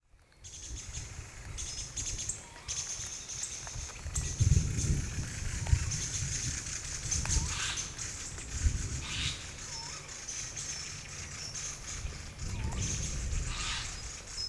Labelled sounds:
Tawny Owl (Strix aluco)
- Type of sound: song
- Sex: female, male
- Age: adult
- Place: Arrondissement de Poitiers (near Quinçay), Vienne, Nouvelle-Aquitaine, France
- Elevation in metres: 140
- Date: 2011-05-02 18:00
- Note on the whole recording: Mixed forest. With rumble of thunder